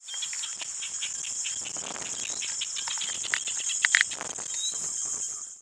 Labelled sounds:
Northern Brownbul (Phyllastrephus strepitans)
- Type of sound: call
- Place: Mwea NR, Embu County, Kenya
- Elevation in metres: 1000
- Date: 2022-05-14 15:00